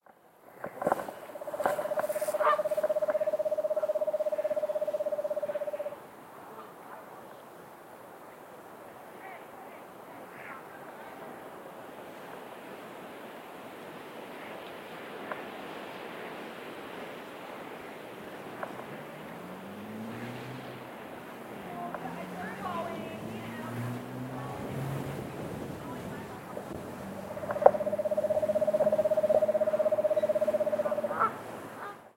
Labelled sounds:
Eastern Screech Owl (Megascops asio)
- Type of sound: call
- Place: Powderhorn Park, Minneapolis, Hennepin, Minnesota, United States
- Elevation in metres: 250
- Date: 2011-04-13 20:47